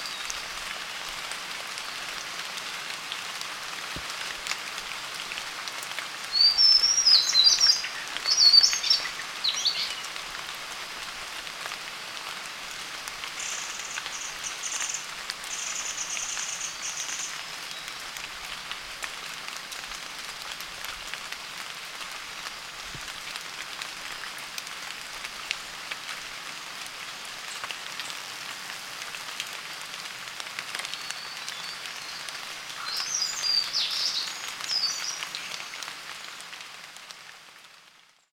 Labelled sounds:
Himalayan Shortwing (Brachypteryx cruralis)
- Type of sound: song